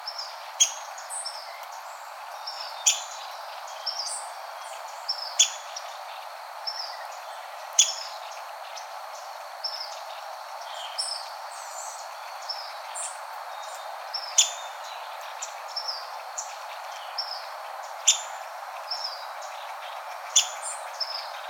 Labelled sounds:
Nuttall's Woodpecker (Dryobates nuttallii)
- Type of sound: call
- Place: Putah Creek Riparian Area, Davis, Yolo Cty, California, United States
- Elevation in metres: 20
- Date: 2020-10-03 08:30
- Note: single note call repeated